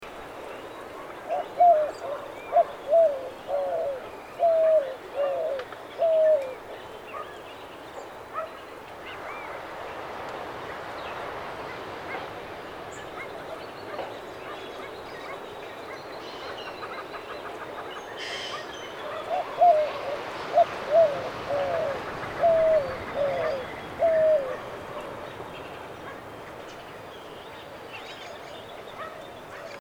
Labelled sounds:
White-winged Dove (Zenaida asiatica)
- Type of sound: song
- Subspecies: mearnsi
- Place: Bahía la Ventosa, Salina Cruz, Oaxaca, Mexico
- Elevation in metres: 10
- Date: 2015-03-24 16:54